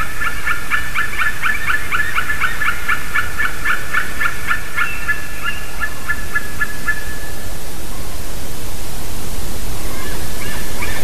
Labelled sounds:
White-tailed Eagle (Haliaeetus albicilla)